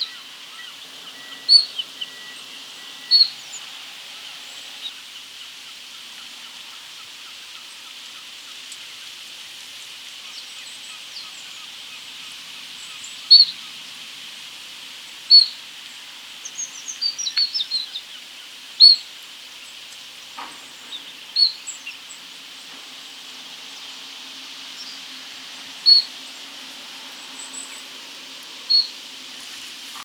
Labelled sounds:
Common Chiffchaff (Phylloscopus collybita)
- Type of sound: call